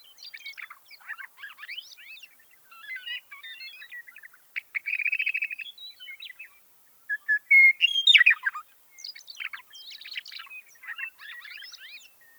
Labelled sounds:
Western Meadowlark (Sturnella neglecta)